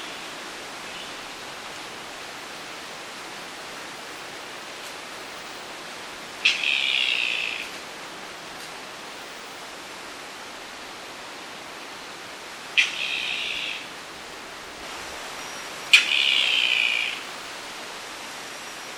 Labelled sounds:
Purple-winged Roller (Coracias temminckii)
- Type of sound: song